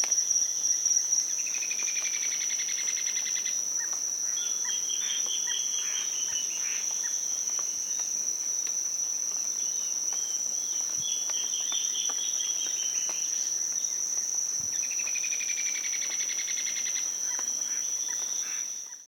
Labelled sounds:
White-flanked Antwren (Myrmotherula axillaris)
- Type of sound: song